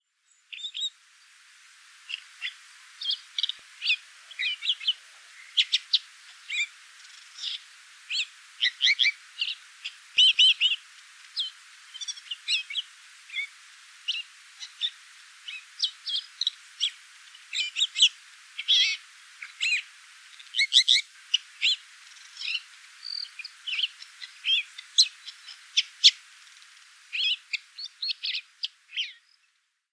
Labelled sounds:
Pied Starling (Lamprotornis bicolor)
- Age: adult
- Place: JB Marks Local Municipality, Southern DC, North West, South Africa
- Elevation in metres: 1400
- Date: 2019-12-31 15:00
- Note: Flock calling on bare ground